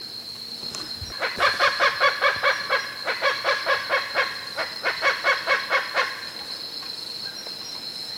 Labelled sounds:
Little Chachalaca (Ortalis motmot)
- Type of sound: long call
- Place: El Pauji road, Bolivar, Venezuela
- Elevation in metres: 750
- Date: 2002-07-31 05:30
- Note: ID certainty 90%. (Archiv. tape 156 side A track 47 seq. B)